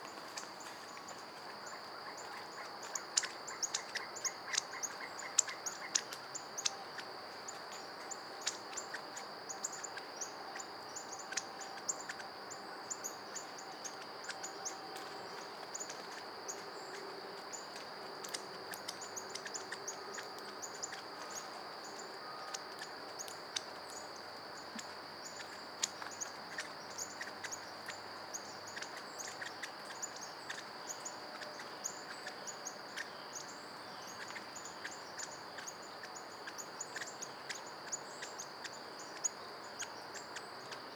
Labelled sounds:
Northern Cardinal (Cardinalis cardinalis)
- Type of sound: call
- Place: Oxford, Lafayette County, Mississippi, United States
- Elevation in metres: 170
- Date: 2015-10-28 07:30
- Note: Birds observed in privet thicket near NW corner of the grounds. Three birds foraging near and on the ground. The bird making the "pfit" call was a male that flew in as I approached showing aggression toward the other two. 29-acre estate centrally located in Oxford, MS consisting of antebellum home surrounded by lawns and adjacent forest. Privet hedges and small thickets divide the grounds into distinct lawn units. Bordered on all sides by mature oak-hickory forest. Forest edge consists of oak spp, hickory spp, red cedar, mulberry, with understory along the edge dominated by privet (Ligustrum sp.). Grounds around the house include isolated trees and manicured hedges. A path from the end of the parking area leads northward ~1 km through the forest to the northern edge of the property abutting the University of Mississippi campus. Audacity high-pass filter with 6 dB rolloff above 2 kHz